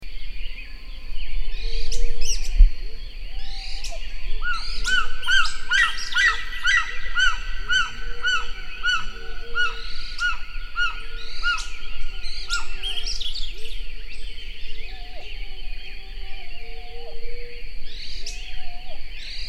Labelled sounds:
White-winged Guan (Penelope albipennis)
- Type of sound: alarm call, call
- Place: Quebrada Frejolillo, Peru
- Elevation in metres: 500
- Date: 2013-03-26 05:30